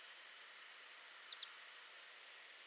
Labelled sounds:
Wood Sandpiper (Tringa glareola)
- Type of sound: nocturnal flight call
- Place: Plaça Vila VNG - Catalunya, Spain
- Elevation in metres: 20
- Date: 2022-07-05 04:25